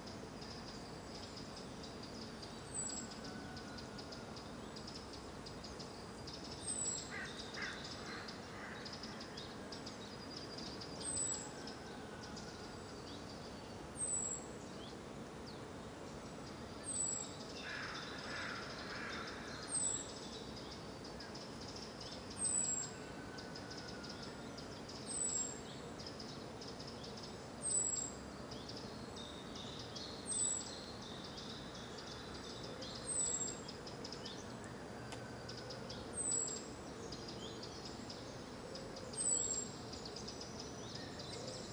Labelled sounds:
Common Blackbird (Turdus merula)
- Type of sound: call